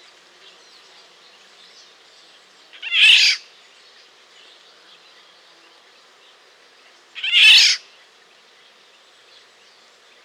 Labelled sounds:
Eurasian Golden Oriole (Oriolus oriolus)
- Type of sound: call